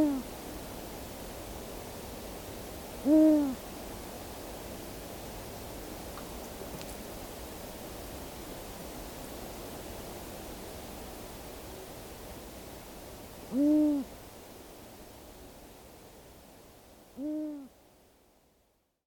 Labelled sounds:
Long-eared Owl (Asio otus)
- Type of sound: song